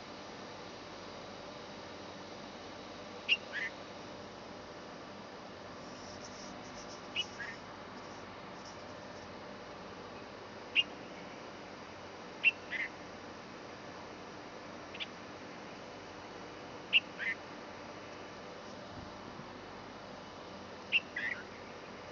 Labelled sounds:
Red-vented Bulbul (Pycnonotus cafer)